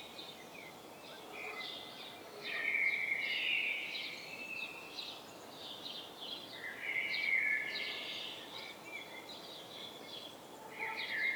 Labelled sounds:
Common Blackbird (Turdus merula)
- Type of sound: song